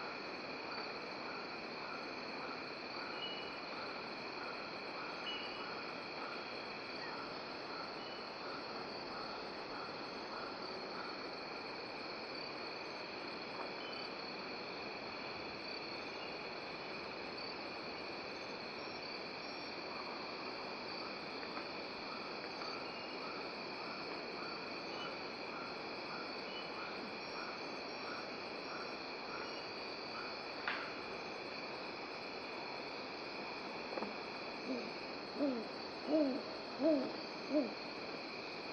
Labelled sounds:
Mottled Owl (Strix virgata)
- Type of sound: song